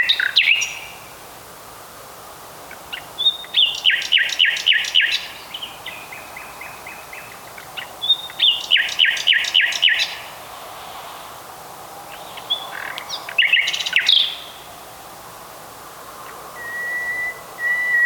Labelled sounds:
Common Nightingale (Luscinia megarhynchos)
- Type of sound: song